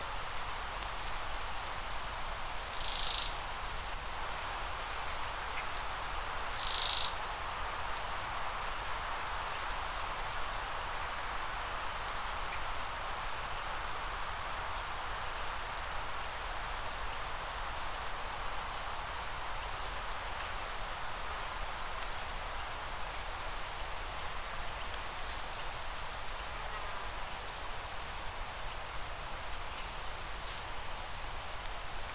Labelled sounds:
Crescent-chested Warbler (Oreothlypis superciliosa)
- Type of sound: call, song
- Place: Cerro San Felipe (La Cumbre), Oaxaca, Mexico
- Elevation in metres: 2600
- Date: 2001-03-21 11:00
- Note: ID certainty 100%. (Archiv. tape 125 side B track 18 seq. C)